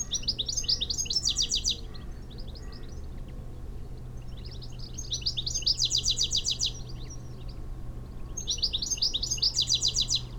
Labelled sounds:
European Goldfinch (Carduelis carduelis)